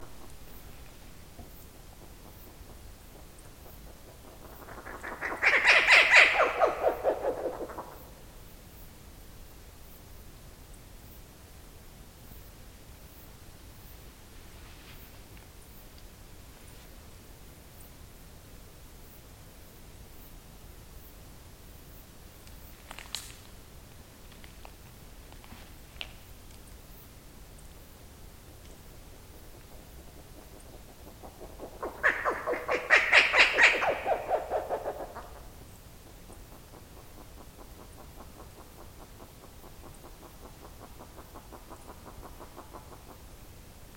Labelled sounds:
Rufous-legged Owl (Strix rufipes)
- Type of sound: call
- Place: Altos de Lircay NP, Chile
- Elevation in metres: 1200
- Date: 2015-03-11 21:19
- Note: Vocalizations by two birds in an area of native beech forest. Equipment: Olympus LS-10 and a Sennheiser MKE-400. Modifications to the file: cropped at the end